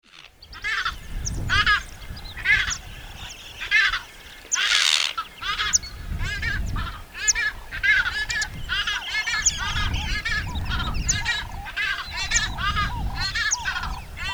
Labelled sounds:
White-bellied Bustard (Eupodotis senegalensis)
- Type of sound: call
- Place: Dida Tuyura, Yabello Wildlife Sanctuary, Ethiopia
- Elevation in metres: 1500
- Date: 2013-06-12 09:00
- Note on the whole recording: 5-6 Individuals calling throughout